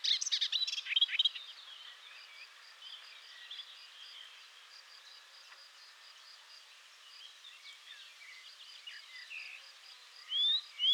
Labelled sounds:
Melodious Warbler (Hippolais polyglotta)
- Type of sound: song